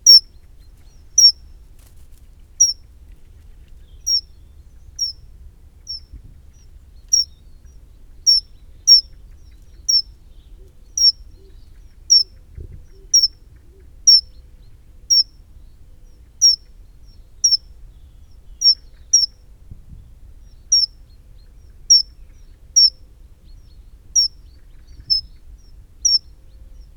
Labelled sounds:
Dunnock (Prunella modularis)
- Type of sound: call